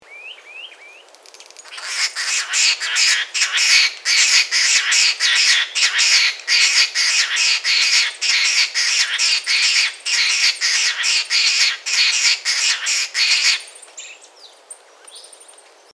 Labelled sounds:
Fasciated Wren (Campylorhynchus fasciatus)
- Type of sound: song
- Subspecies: pallescens
- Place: Jorupe reserve, east of Macará, Loja, Ecuador
- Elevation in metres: 600
- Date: 2007-12-17 09:00